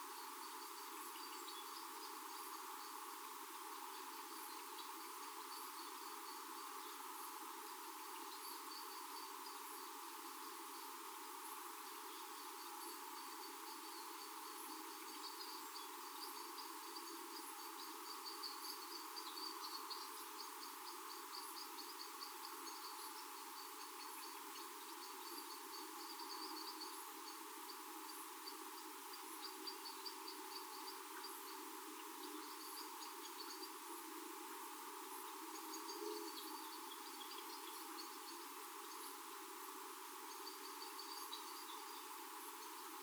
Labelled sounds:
Common Blackbird (Turdus merula)